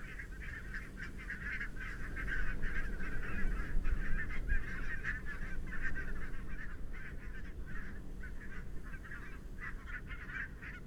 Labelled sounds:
Barnacle Goose (Branta leucopsis)